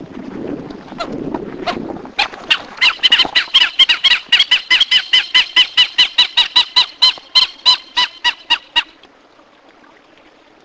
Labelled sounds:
Southern Lapwing (Vanellus chilensis)
- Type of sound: song
- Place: Llanos - Hato El Cedral, Venezuela
- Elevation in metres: 50